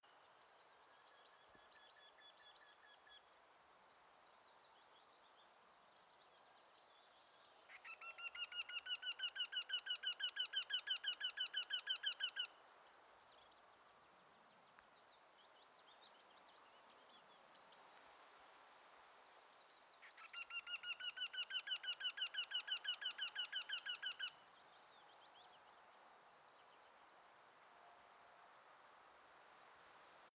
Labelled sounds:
Eurasian Wryneck (Jynx torquilla)
- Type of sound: song
- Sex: female, male
- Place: Deelen, Ede, Gelderland, Netherlands
- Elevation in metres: 80
- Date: 2016-05-03 15:03